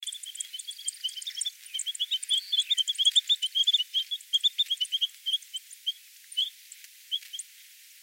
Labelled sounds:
Patagonian Yellow Finch (Sicalis lebruni)
- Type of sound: call
- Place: Punta Arenas, Región de Magallanes y de la Antártica Chilena, Región de Magallanes y de la Antártica Chilena, Chile
- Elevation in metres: 20
- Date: 2015-04-12 08:00
- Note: calls from a flock